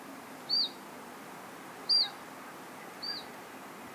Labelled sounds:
Common Chiffchaff (Phylloscopus collybita)
- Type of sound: call
- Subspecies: tristis
- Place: Antwerpen, Antwerpen, Vlaanderen, Belgium
- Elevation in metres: 10
- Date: 2020-12-25 09:00